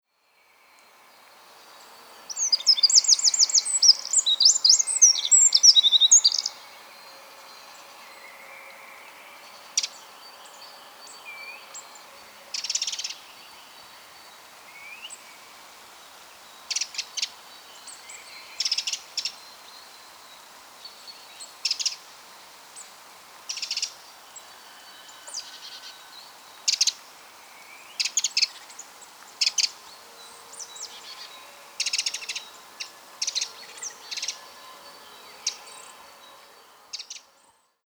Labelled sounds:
Eurasian Wren (Troglodytes troglodytes)
- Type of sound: call, song
- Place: Naturpark Stromberg-Heuchelberg, Baden-Württemberg, Germany
- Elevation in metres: 340
- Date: 2015-03-02
- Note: Foraging in low vegetation. Short burst of song, maybe due to my presence. Windy with stronger gusts. Afternoon. Clearing in mixed forest